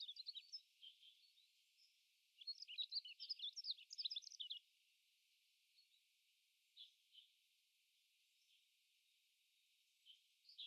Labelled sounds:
Yellow-throated Bunting (Emberiza elegans)